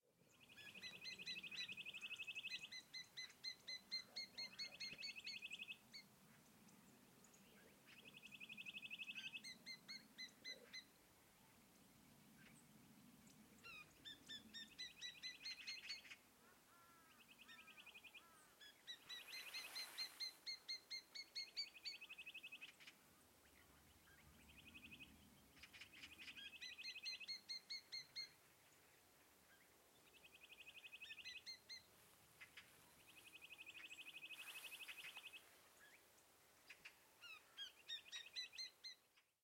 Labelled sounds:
Chinese Nuthatch (Sitta villosa)
- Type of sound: call
- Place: Beijing, Beijing Shi, China
- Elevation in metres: 300
- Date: 2018-01-02 08:00